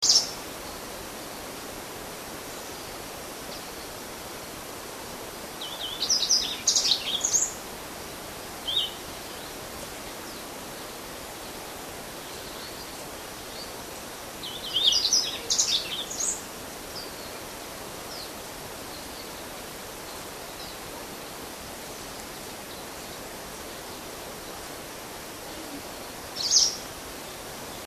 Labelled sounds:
Streaky Seedeater (Crithagra striolata)
- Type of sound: song
- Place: hrs Kenya Nyari, Nairobi
- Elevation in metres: 1742
- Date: 2012-01-17 18:50